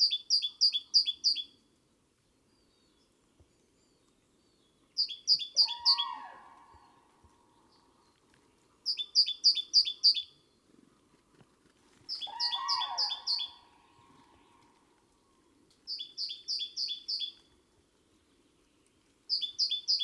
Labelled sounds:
Great Tit (Parus major)
- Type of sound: song